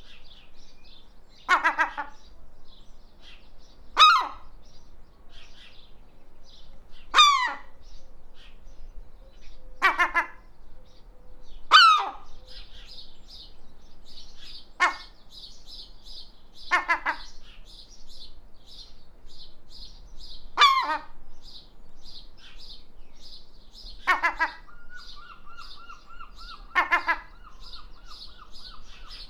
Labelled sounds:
European Herring Gull (Larus argentatus)